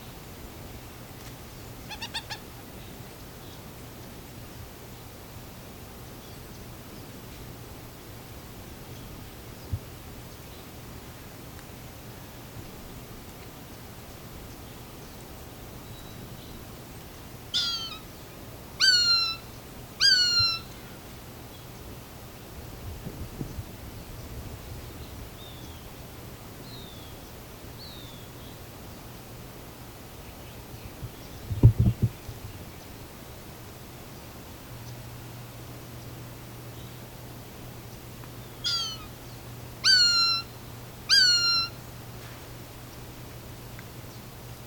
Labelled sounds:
Cooper's Hawk (Accipiter cooperii)
- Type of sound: begging call
- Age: juvenile
- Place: Skyline Belair Estates, Pima County, Arizona, United States
- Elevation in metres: 850
- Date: 2020-07-31 06:30
- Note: Normalized. Adult call at 0:02. Thereafter, begging calls begin; one close subject, one other distant. Calling from inside pine tree in suburban neighborhood